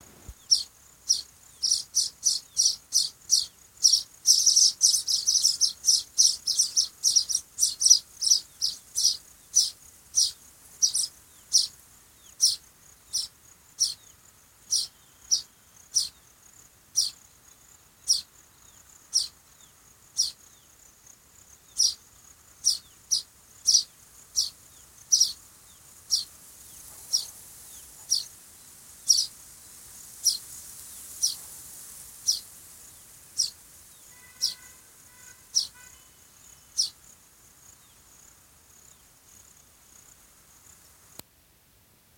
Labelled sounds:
Streaked Weaver (Ploceus manyar)
- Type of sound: begging call, call
- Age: nestling
- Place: Chennai, Kanchipuram, Tamil Nadu, India
- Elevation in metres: 10
- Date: 2020-10-02 10:00